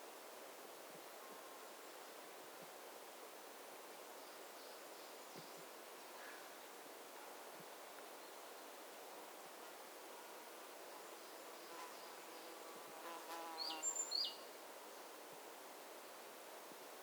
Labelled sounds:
Great Tit (Parus major)